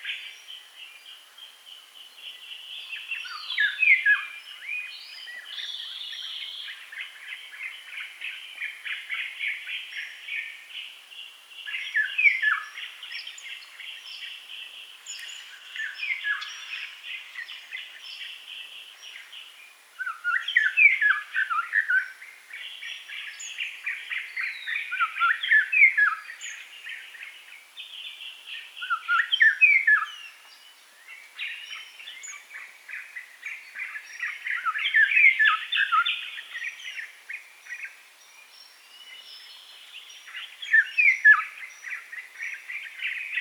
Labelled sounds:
Rwenzori Hill Babbler (Sylvia atriceps)
- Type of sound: song